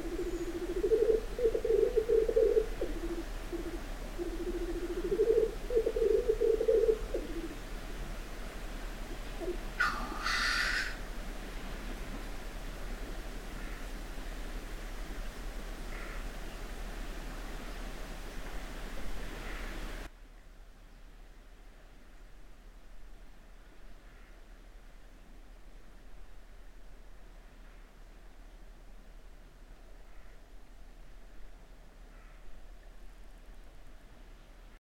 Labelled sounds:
Black Grouse (Lyrurus tetrix)